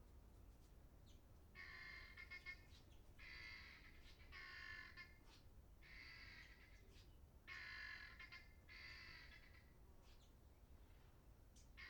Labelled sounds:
Helmeted Guineafowl (Numida meleagris)
- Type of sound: alarm call